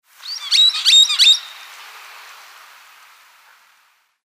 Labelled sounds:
Scimitar-billed Woodcreeper (Drymornis bridgesii)
- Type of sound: song
- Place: Argentina La Cumbre, Valle de Punilla, Cordoba, Argentina